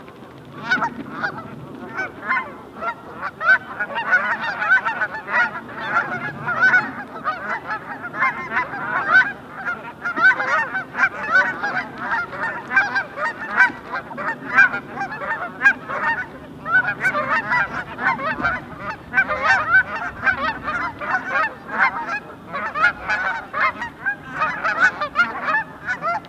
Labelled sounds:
Cackling Goose (Branta hutchinsii)
- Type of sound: call
- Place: Lafayette, Boulder, Colorado, United States
- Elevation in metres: 1600
- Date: 2017-01-20 13:01
- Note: These are the calls from a large flock (1,000+ individuals) of "white-cheeked geese." Most or all of the calls here are the calls of Cackling Geese